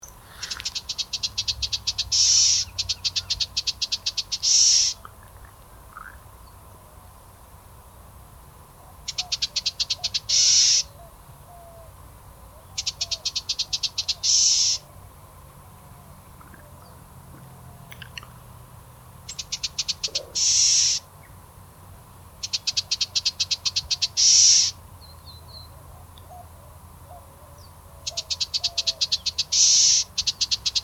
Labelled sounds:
Black-tailed Gnatcatcher (Polioptila melanura)
- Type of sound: song
- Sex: male
- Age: adult
- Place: Winterhaven, Imperial County, California, United States
- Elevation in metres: 50
- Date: 2021-05-02 08:30
- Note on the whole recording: About 5m away in large mesquite